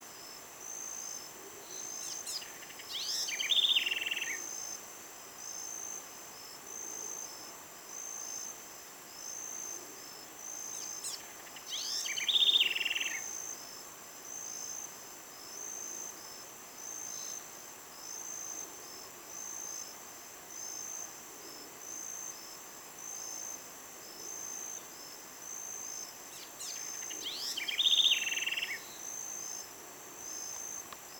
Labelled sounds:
House Wren (Troglodytes aedon)
- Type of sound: song
- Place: San José de Payamino, Loreto, Orellana, Ecuador
- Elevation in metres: 300
- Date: 2019-02-17 07:30